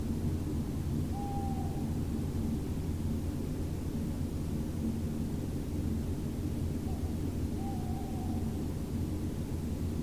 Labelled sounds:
Tawny Owl (Strix aluco)
- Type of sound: call
- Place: Loosbroek, Bernheze, Noord-Brabant, Netherlands
- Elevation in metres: 10
- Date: 2021-05-02 00:39